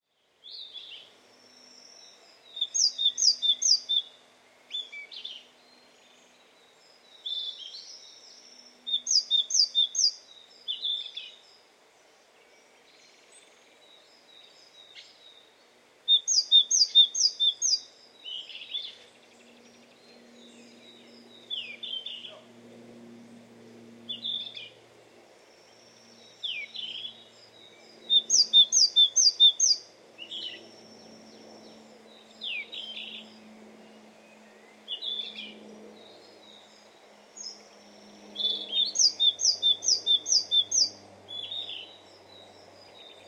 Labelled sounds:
Japanese Tit (Parus minor)
- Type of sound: song
- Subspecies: minor
- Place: Muchinka, Russian Federation
- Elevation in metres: 160
- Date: 2016-05-19 09:13
- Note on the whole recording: or hybrid with Great Tit (Parus major)?